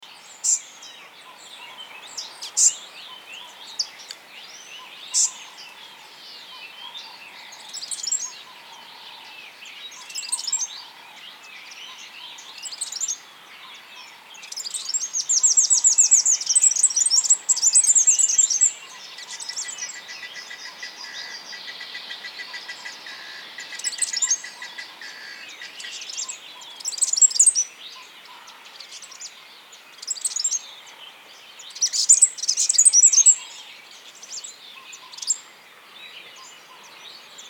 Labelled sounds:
Southern Double-collared Sunbird (Cinnyris chalybeus)
- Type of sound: call, song
- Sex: male
- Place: Ebb & Flo area, Wilderness National Park, South Cape DC, Western Cape, South Africa
- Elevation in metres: 20
- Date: 2019-11-16 05:57